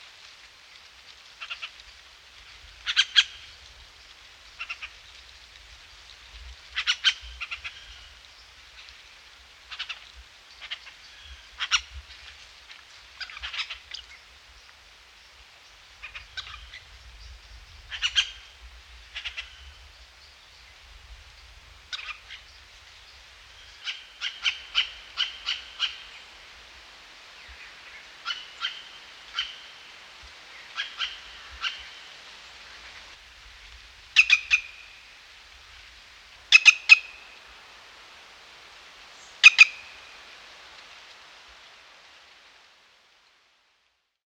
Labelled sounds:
White-tailed Jay (Cyanocorax mystacalis)
- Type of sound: song